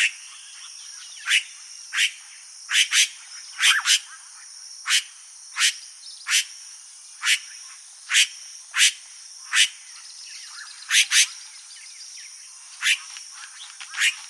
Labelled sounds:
Red-rumped Cacique (Cacicus haemorrhous)
- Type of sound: call